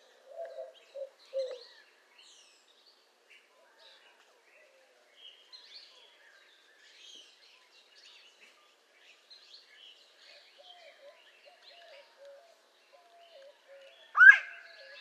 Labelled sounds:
Elegant Quail (Callipepla douglasii)